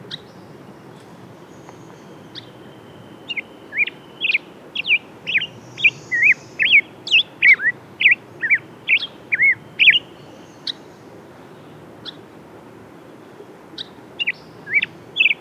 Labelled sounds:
Black-headed Grosbeak (Pheucticus melanocephalus)
- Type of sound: song